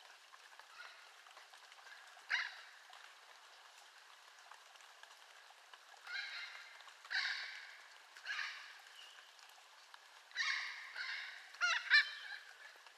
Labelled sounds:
Eared Quetzal (Euptilotis neoxenus)
- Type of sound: song